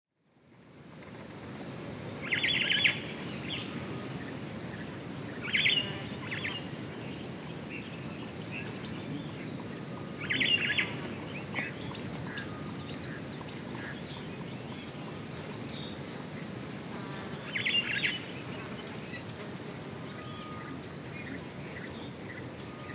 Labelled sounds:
Cape Starling (Lamprotornis nitens)
- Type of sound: call
- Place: Manyeleti Game Reserve, South Africa
- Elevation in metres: 360
- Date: 2023-09-01 07:30